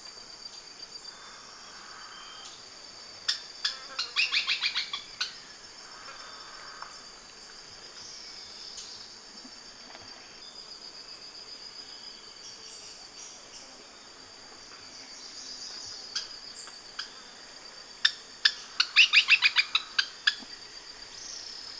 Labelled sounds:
Black-and-white Tody-Flycatcher (Poecilotriccus capitalis)